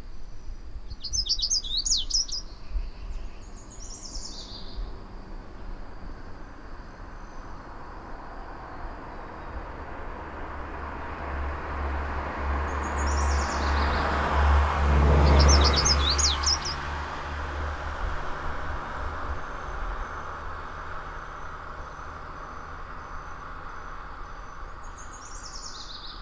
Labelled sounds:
Lazuli Bunting (Passerina amoena)
- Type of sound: song